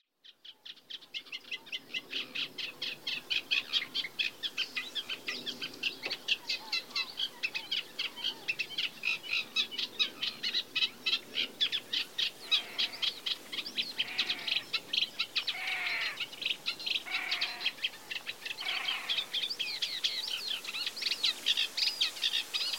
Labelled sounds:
Eurasian Reed Warbler (Acrocephalus scirpaceus)
- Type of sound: song
- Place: City of Canterbury (near Stodmarsh), Kent, England, United Kingdom
- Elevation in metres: 10
- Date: 2017-04-30 07:00
- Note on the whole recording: Unmodified recording Reeds at the edge of one of the lakes at Stodmarsh